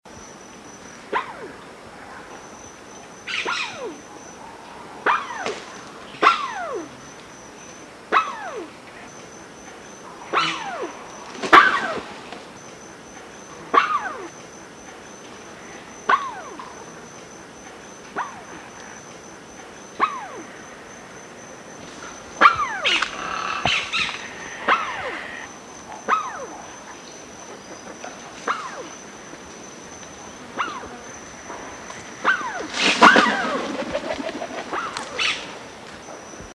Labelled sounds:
Bare-faced Curassow (Crax fasciolata)
- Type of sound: call
- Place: Rio Pixaim, Poconé, Mato Grosso, Brazil
- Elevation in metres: 120
- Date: 2004-07-10 10:20
- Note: DCB 477-9, female plumage